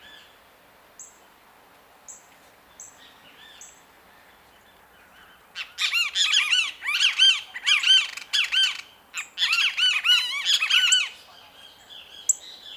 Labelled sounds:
Great Kiskadee (Pitangus sulphuratus)